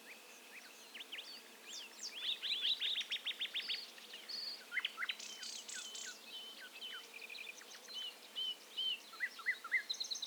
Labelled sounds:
Common Nightingale (Luscinia megarhynchos)
- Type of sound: song